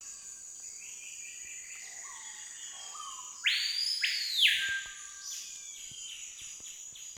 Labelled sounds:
Screaming Piha (Lipaugus vociferans)
- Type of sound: song
- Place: Mari Mari, Presidente Figueiredo, Amazonas, Brazil
- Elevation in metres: 160
- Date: 2020-12-24 10:00